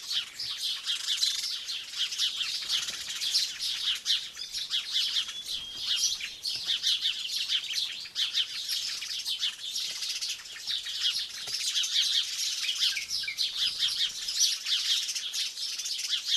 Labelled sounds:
House Sparrow (Passer domesticus)